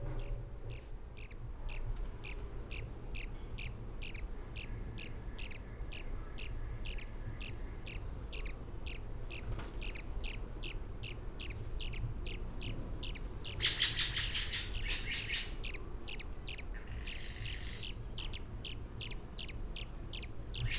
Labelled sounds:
Berylline Hummingbird (Saucerottia beryllina)
- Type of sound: alarm call
- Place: Tlalpan (near Ciudad de México), Ciudad de México, Mexico
- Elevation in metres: 2500
- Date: 2016-09-08 08:30
- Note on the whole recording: Ornitronik Microphone parabolic 23 inches and tascam DR-40 recorder